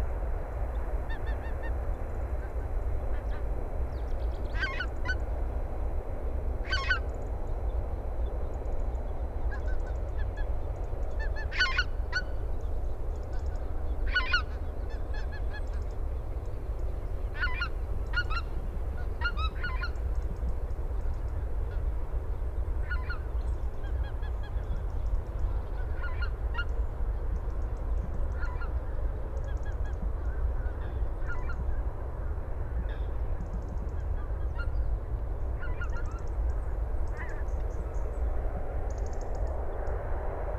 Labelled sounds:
Greater White-fronted Goose (Anser albifrons)
- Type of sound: flight call